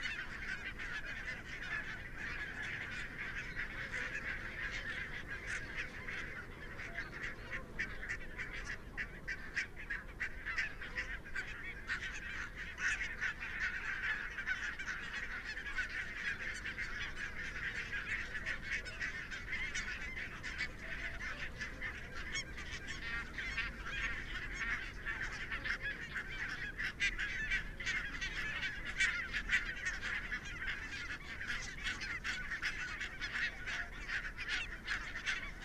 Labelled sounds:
Barnacle Goose (Branta leucopsis)